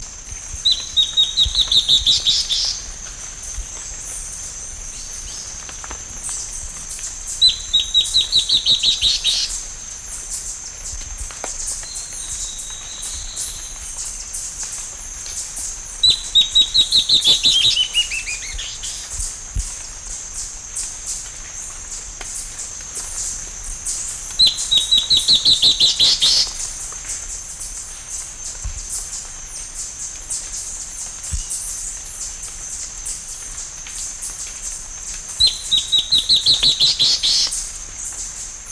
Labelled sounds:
Guianan Warbling Antbird (Hypocnemis cantator)
- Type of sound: song
- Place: km 88 area, Bolivar, Venezuela
- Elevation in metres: 100
- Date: 1994-10-22 07:15
- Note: ID certainty 100%. (Archiv. tape 13 side B track 9 seq. A)